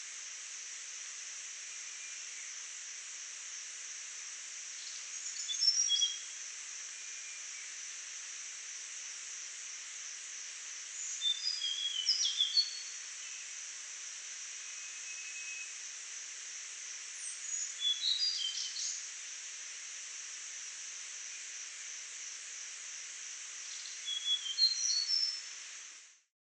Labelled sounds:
Pale-chinned Blue Flycatcher (Cyornis poliogenys)
- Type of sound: song